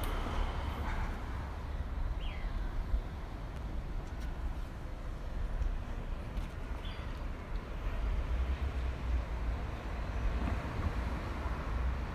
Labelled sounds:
Chilean Elaenia (Elaenia chilensis)